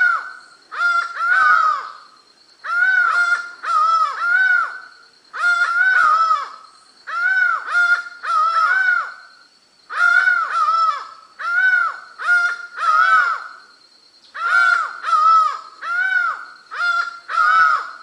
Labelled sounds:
Laughing Falcon (Herpetotheres cachinnans)
- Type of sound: song